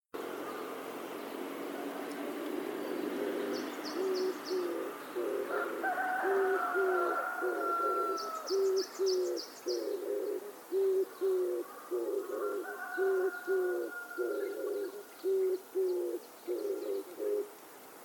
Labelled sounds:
Oriental Turtle Dove (Streptopelia orientalis)
- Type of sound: song, wing clap flight
- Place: Chilgok-gun, Gyeongsangbuk-do, South Korea
- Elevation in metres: 380
- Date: 2017-04-04 08:30